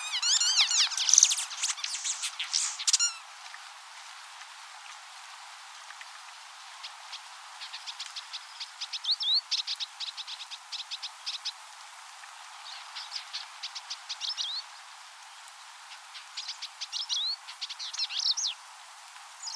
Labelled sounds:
Little Weaver (Ploceus luteolus)
- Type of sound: song